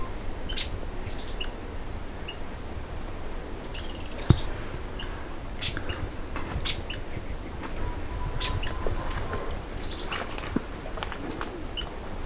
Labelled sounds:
Roraiman Barbtail (Roraimia adusta)
- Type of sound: call
- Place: Acampamento base do Monte Roraima, Venezuela
- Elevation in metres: 1900
- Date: 2017-02-04 07:00